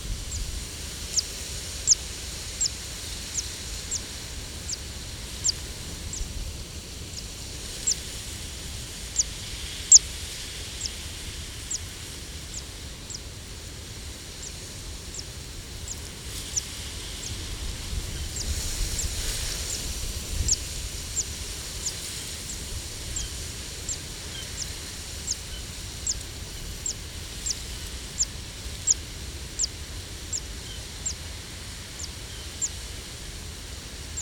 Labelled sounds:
Zitting Cisticola (Cisticola juncidis)
- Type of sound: song